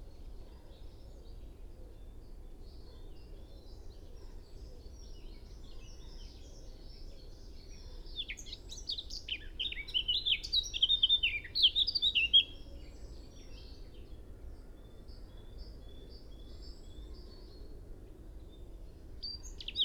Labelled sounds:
Eurasian Blackcap (Sylvia atricapilla)
- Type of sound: song